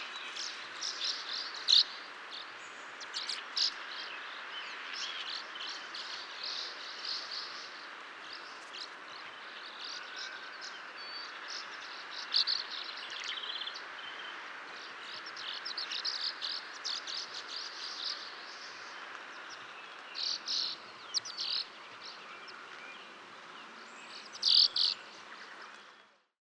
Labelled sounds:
Chilean Swallow (Tachycineta leucopyga)
- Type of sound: call